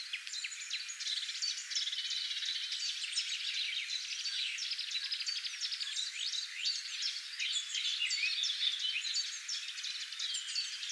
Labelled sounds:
Marsh Warbler (Acrocephalus palustris)
- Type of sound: song